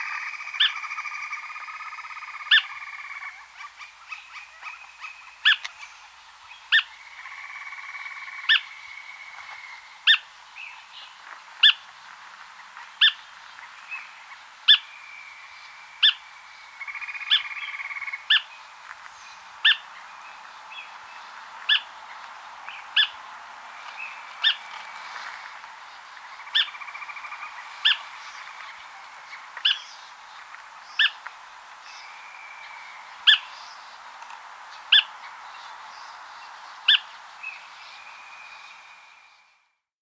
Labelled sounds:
Unicolored Tapaculo (Scytalopus unicolor)
- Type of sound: call